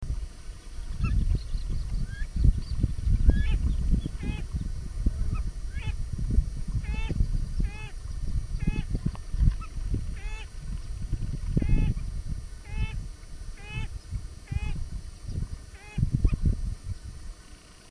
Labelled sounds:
Maguari Stork (Ciconia maguari)
- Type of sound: call?!
- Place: Ruta 12, cerca de la Laguna del Sauce, Maldonado, Uruguay
- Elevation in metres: 00
- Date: 2007-12-02 15:50
- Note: Alarm calls from a Chiloe Wigeon's female